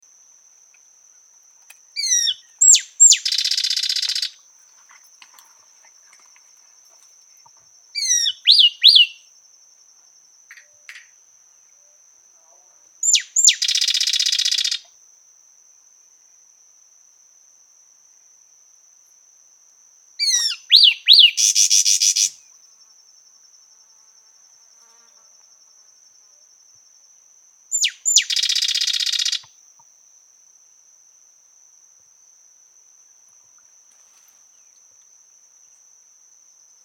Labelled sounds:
Zapata Wren (Ferminia cerverai)
- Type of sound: song
- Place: La Turba, Cienaga de Zapata, Matanzas, Cuba
- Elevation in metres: 10
- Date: 2015-04-10